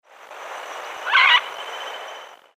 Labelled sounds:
Red-and-green Macaw (Ara chloropterus)
- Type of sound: song
- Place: Yaguarete Forest, San Pedro, Paraguay
- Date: 2000-08-09